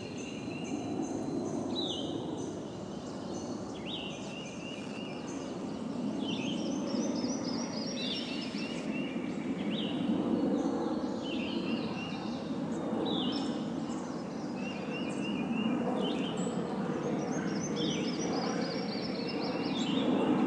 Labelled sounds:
Yellow-throated Warbler (Setophaga dominica)
- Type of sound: song